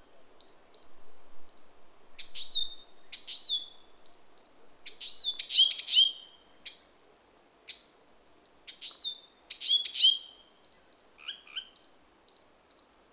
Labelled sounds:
Blyth's Reed Warbler (Acrocephalus dumetorum)